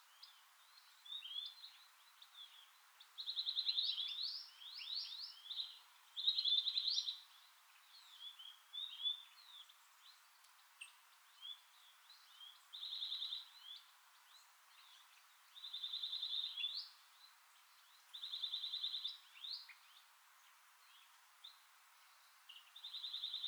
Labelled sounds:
Long-tailed Minivet (Pericrocotus ethologus)
- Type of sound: song